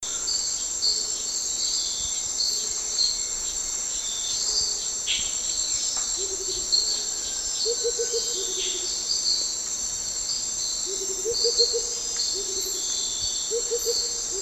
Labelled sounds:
Rufous Motmot (Baryphthengus martii)
- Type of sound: call, song
- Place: Casa Calateas, Costa Rica
- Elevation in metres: 140
- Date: 2016-10-15 05:30